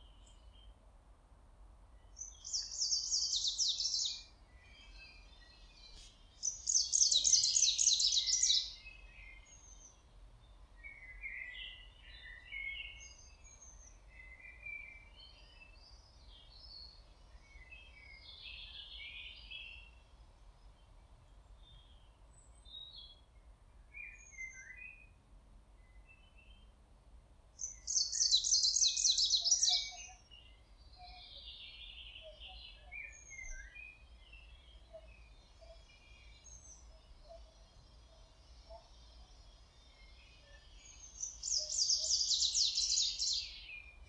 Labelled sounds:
Greenish Warbler (Phylloscopus trochiloides)
- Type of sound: song